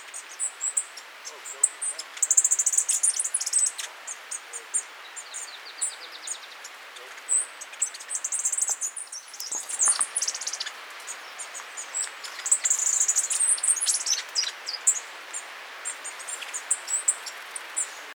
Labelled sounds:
White-browed Hemispingus (Kleinothraupis auricularis)
- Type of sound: call